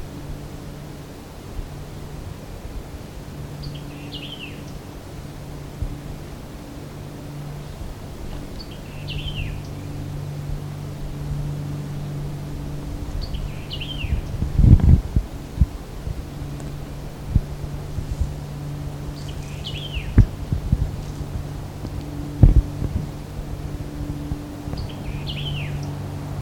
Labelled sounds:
White-eyed Vireo (Vireo griseus)
- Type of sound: song